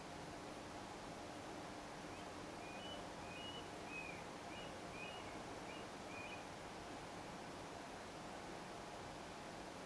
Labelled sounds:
Eurasian Stone-curlew (Burhinus oedicnemus)
- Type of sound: song
- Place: Burjassot, Valencia, Spain
- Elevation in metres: 40
- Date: 2020-04-18 01:30